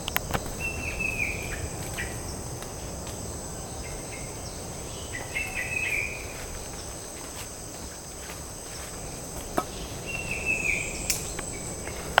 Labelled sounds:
Banded Bay Cuckoo (Cacomantis sonneratii)
- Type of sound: call
- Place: Meru Betiri National Park Java, Indonesia
- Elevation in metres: 5
- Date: 2017-09-08 06:30